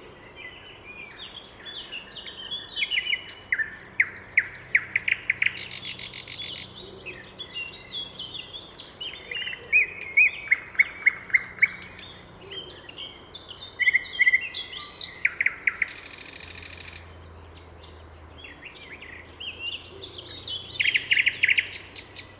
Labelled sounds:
Thrush Nightingale (Luscinia luscinia)
- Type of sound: song